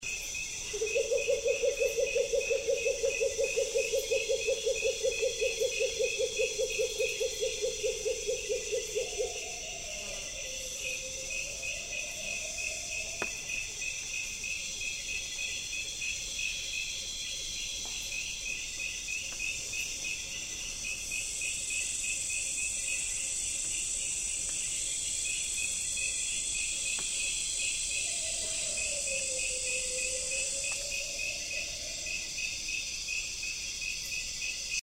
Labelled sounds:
Gabon Coucal (Centropus anselli)
- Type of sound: call
- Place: Lope, Ogooue-Ivindo, Gabon
- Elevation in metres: 280
- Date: 2018-09-29 06:30
- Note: Recorded in secondary rainforest on the outskirts of Balimba village